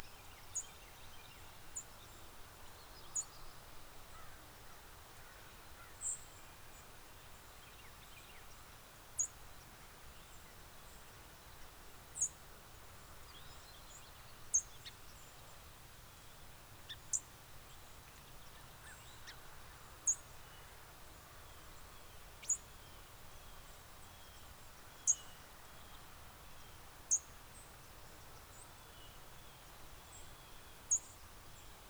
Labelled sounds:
Chipping Sparrow (Spizella passerina)
- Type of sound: flight call
- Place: Bensalem Township (near Riverside), Burlington County, New Jersey, United States
- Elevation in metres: 10
- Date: 2023-10-14 07:00